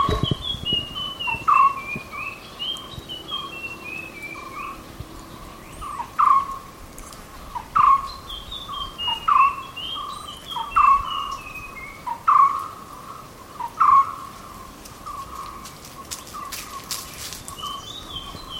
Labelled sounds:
Puff-throated Babbler (Pellorneum ruficeps)
- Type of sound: call
- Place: Kumbharoshi, Pratapgad, India
- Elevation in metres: 750
- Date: 2011-03-19 09:29